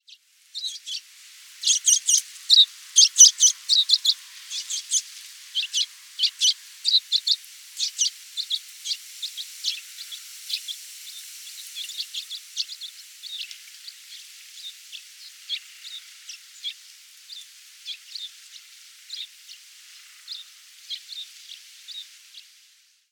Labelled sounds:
Common Linnet (Linaria cannabina)
- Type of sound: begging call
- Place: Huisduinen, Den Helder, Noord-Holland, Netherlands
- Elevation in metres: 10
- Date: 2016-08-27 10:00